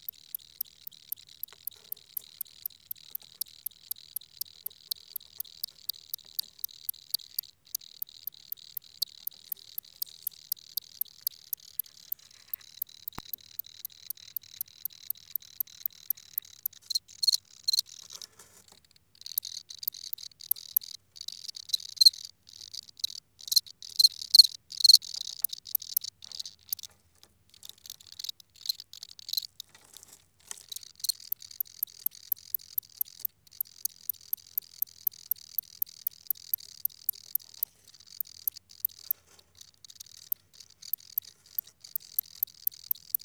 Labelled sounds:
Field Cricket (Gryllus campestris)
- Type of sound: courtship song